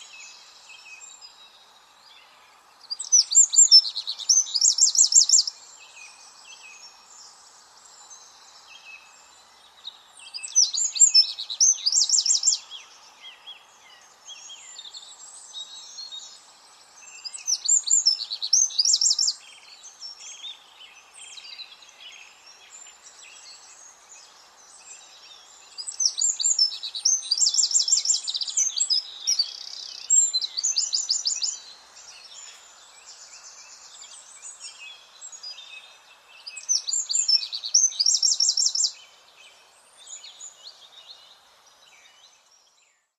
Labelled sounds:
Eurasian Wren (Troglodytes troglodytes)
- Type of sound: song